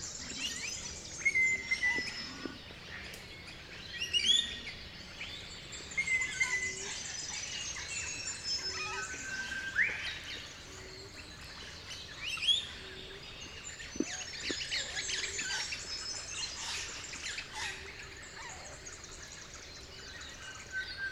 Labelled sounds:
Crimson Rosella (Platycercus elegans)
- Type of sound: call